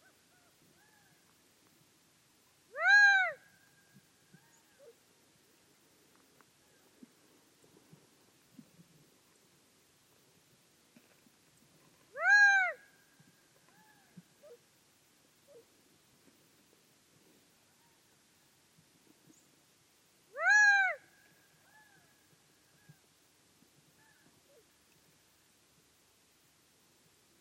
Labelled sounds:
Gambel's Quail (Callipepla gambelii)
- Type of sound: call